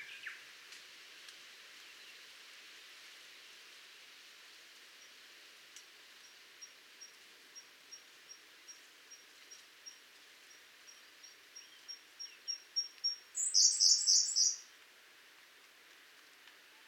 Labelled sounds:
Siberian Blue Robin (Larvivora cyane)
- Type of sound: song